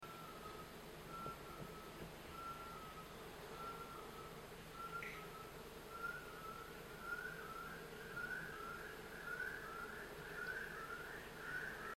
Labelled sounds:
Rufous-throated Partridge (Arborophila rufogularis)
- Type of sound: call
- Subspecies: guttata
- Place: Bach Ma National Park, Vietnam
- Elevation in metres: 1000
- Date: 2015-01-15 06:30
- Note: Several birds calling near the summit of a mountain